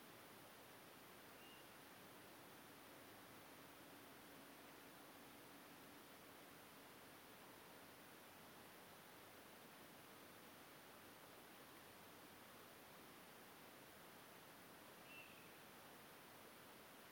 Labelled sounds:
Water Rail (Rallus aquaticus)
- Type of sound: nocturnal flight call
- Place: Écretteville-lès-Baons, Seine-Maritime, Normandie, France
- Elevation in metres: 130
- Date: 2020-04-12 00:30